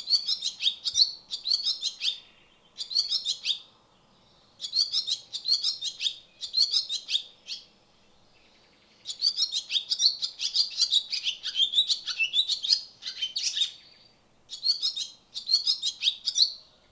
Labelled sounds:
Barn Swallow (Hirundo rustica)
- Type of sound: song